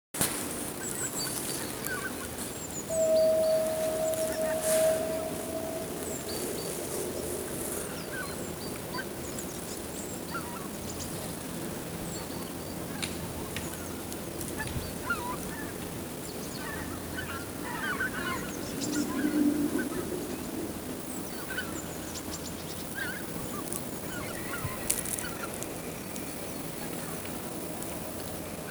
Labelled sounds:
Greater White-fronted Goose (Anser albifrons)
- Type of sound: call
- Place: Bratislava, Bratislava IV, Bratislava Region, Slovakia
- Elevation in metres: 140
- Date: 2022-01-18 10:00